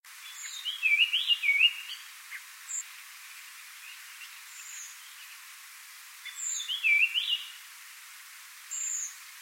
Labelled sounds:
Redwing (Turdus iliacus)
- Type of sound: dialect, song
- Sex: male
- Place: Skognesset, Tromsø, Troms, Norway
- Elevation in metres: 30
- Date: 2014-05-30 06:00